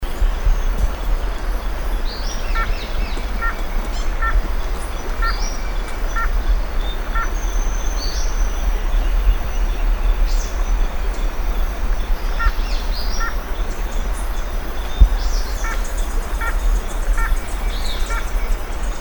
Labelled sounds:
Rio de Janeiro Antbird (Cercomacra brasiliana)
- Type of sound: song
- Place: Boa Nova, Wet Forest, state of Bahia, Brazil
- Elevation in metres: 900
- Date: 2005-10-24